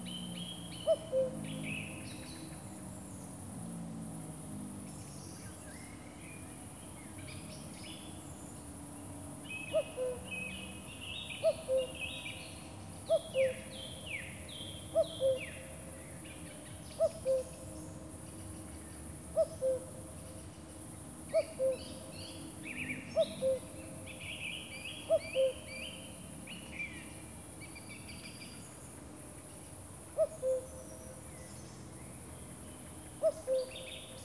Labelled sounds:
Common Cuckoo (Cuculus canorus)